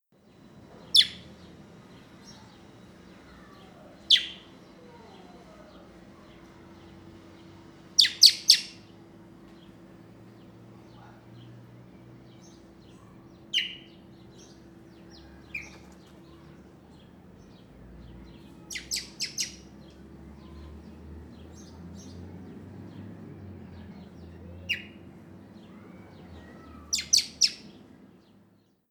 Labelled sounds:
Common Blackbird (Turdus merula)
- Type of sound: begging call
- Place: Avesa, Verona, Veneto, Italy
- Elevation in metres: 100
- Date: 2009-05-13 14:00